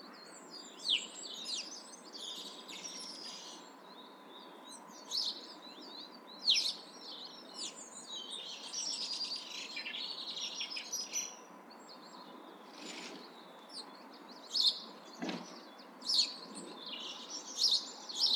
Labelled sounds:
House Sparrow (Passer domesticus)
- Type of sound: call